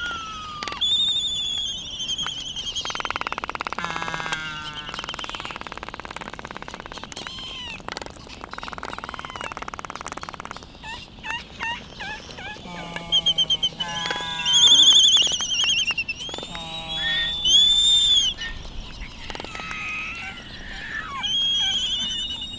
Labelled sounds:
Laysan Albatross (Phoebastria immutabilis)